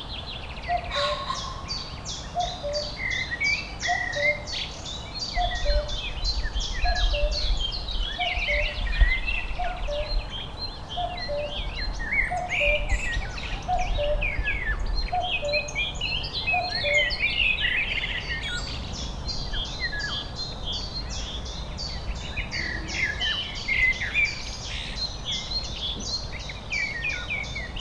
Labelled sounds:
Common Cuckoo (Cuculus canorus)
- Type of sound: song